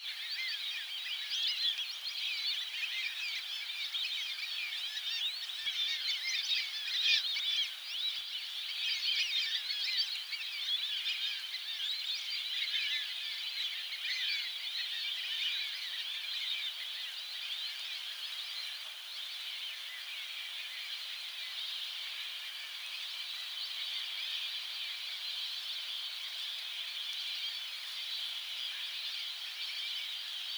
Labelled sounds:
White-faced Whistling Duck (Dendrocygna viduata)
- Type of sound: call
- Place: Djoudj NP, Saint-Louis, Senegal
- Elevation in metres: 0
- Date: 2017-12-24 07:00
- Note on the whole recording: Thousands of birds congregating and flying around by the park entrance